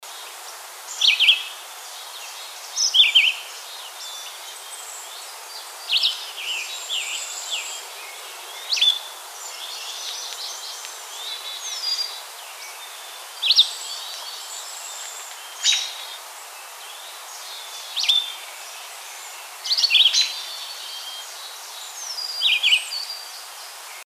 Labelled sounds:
Red-eyed Vireo (Vireo olivaceus)
- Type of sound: song
- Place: Elsen's Hill, DuPage County, Illinois, United States
- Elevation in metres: 240
- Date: 2016-05-14 06:52